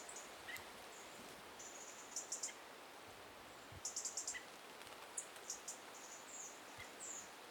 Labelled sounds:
Redwing (Turdus iliacus)
- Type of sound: call
- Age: adult
- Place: Noyelles-sur-Mer, Somme, Hauts-de-France, France
- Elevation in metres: 10
- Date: 2020-10-31 13:34